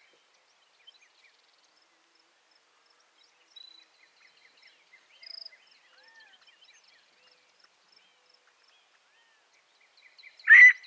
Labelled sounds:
Scaled Quail (Callipepla squamata)